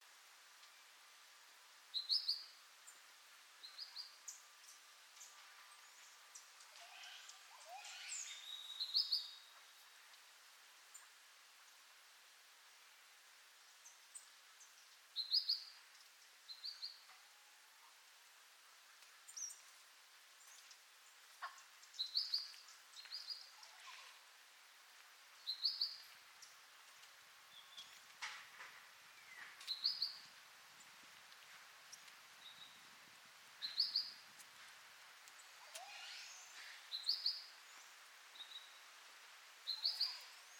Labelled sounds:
Yellow-throated Euphonia (Euphonia hirundinacea)
- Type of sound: call
- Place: Reserva El Jaguar, Jinotega, Nicaragua
- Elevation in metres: 1300
- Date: 2017-03-06 12:00